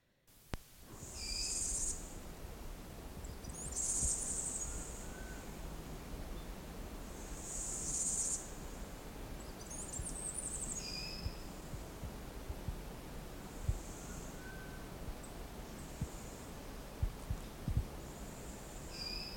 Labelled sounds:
Brown-banded Antpitta (Grallaria milleri)
- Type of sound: call
- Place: Reserva Hidrográfica, Forestal, y Parque Ecológico Río Blanco, El Desquite - La Navarra, Manizales, Caldas, Colombia
- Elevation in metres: 2700
- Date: 2001-07-15